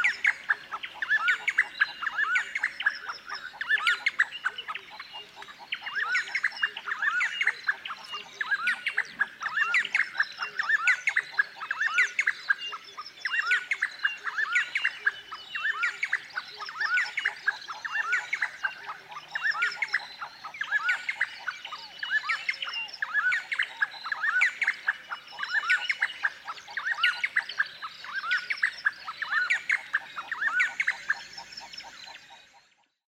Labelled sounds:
D'Arnaud's Barbet (Trachyphonus darnaudii)